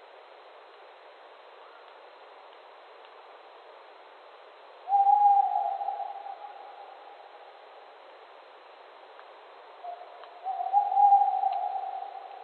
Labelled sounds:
Tawny Owl (Strix aluco)
- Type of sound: song